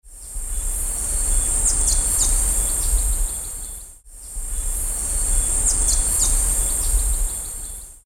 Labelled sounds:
Rufous-winged Tanager (Tangara lavinia)
- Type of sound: call
- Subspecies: lavinia
- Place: Esmeraldas: Majua, Río Cayapas, Ecuador
- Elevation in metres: 50